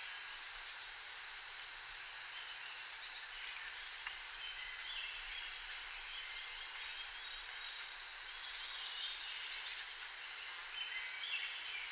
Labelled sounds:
Carolina Chickadee (Poecile carolinensis)
- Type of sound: begging call